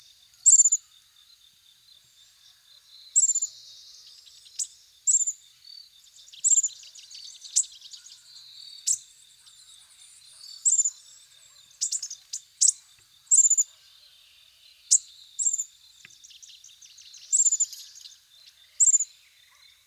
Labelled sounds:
American Bushtit (Psaltriparus minimus)
- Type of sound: call
- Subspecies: melanotis
- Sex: male
- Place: San Pablo Etla, San Pablo Etla, Oaxaca, Mexico
- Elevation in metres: 1800
- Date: 2022-06-14 08:32